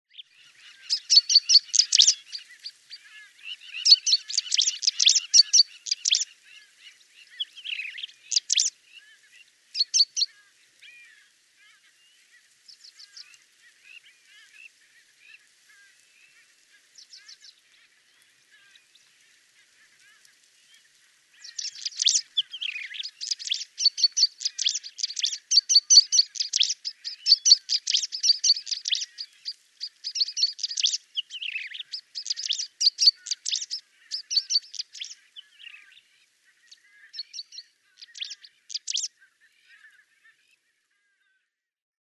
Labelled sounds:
Levaillant's Cisticola (Cisticola tinniens)
- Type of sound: song
- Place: Chelmsford Nature Reserve, Kwazulu-Natal, South Africa
- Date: 2014-10-26 08:00